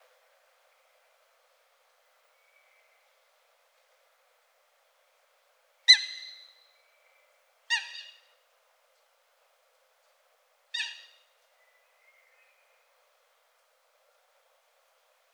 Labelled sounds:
Eurasian Coot (Fulica atra)
- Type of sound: flight call, nocturnal flight call
- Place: Brabrand, Aarhus Municipality, Central Denmark Region, Denmark
- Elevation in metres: 50
- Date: 2024-03-14 04:28
- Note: Spectral De-Noise in RX - HPF 550 Hz - normalized -4 dB